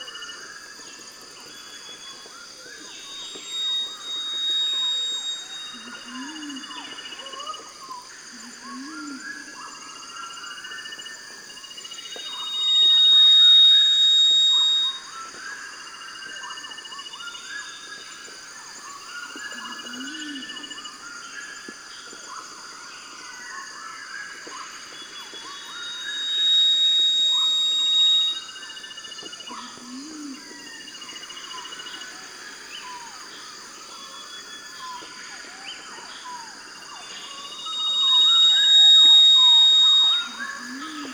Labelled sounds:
Glossy-mantled Manucode (Manucodia ater)
- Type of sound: song